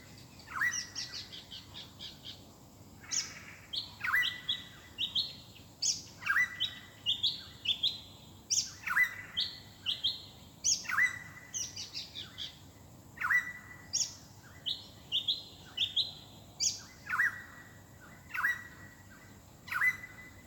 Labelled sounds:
White-throated Honeyeater (Melithreptus albogularis)
- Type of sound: dawn song
- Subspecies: albogularis
- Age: adult
- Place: Nightcliff, Darwin Municipality, Northern Territory, Australia
- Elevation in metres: 10
- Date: 2021-12-05 05:49
- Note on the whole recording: pre-dawn song (presumably of male, but bird not seen); recording is a bit echo-y as song if given from trees in middle of carpark and buildings; for same song see also XC695580, XC695581, XC695583, XC695584, XC695586